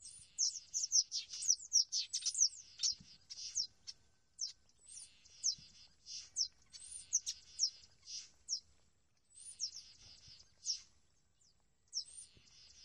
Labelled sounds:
Black-headed Weaver (Ploceus melanocephalus)